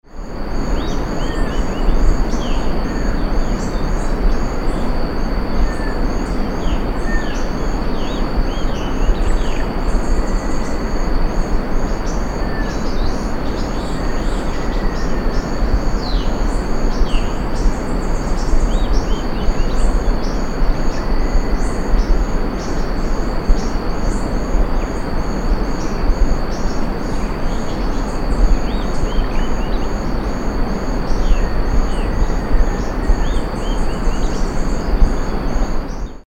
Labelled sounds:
Yungas Tyrannulet (Phyllomyias weedeni)
- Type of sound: song
- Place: Above Cirialo, Cusco, Peru
- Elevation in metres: 1100
- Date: 2009-03-13 17:15